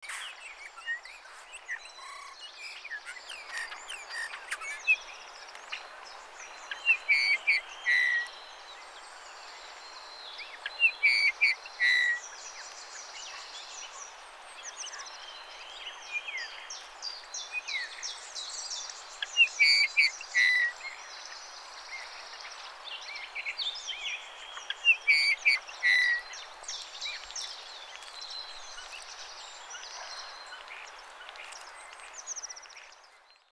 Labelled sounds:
Eurasian Bullfinch (Pyrrhula pyrrhula)
- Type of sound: song
- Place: Grimault, Yonne, Burgandy, France
- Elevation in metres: 190
- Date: 2006-04-03